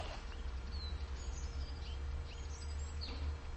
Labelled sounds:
Eurasian Siskin (Spinus spinus)
- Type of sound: flight call
- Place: Gmina Kęty (near Kęty), Powiat oświęcimski, Małopolskie, Poland
- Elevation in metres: 280
- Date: 2022-02-04 14:00